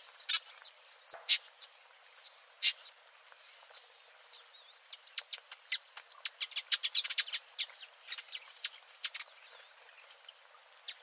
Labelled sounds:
Black-headed Weaver (Ploceus melanocephalus)